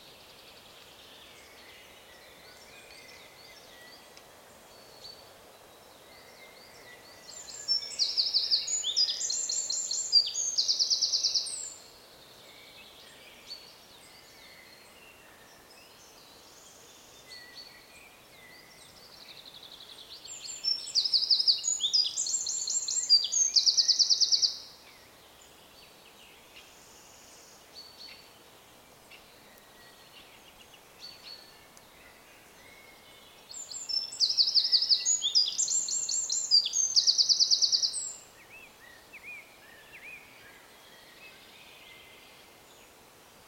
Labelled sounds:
Eurasian Wren (Troglodytes troglodytes)
- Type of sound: song